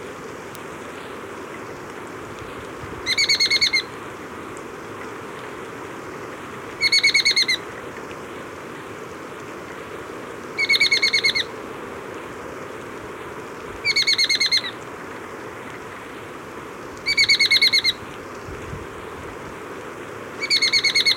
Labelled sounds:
Paramo Tapaculo (Scytalopus opacus)
- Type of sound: call